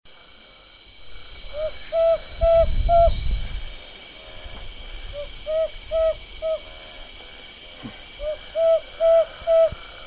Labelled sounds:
Bare-shanked Screech Owl (Megascops clarkii)
- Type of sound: call
- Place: Cerro Colorado, Comarca Ngobe-Bugle (formerly Chiriqui province), Panama
- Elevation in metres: 1600
- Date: 2012-08-18 19:30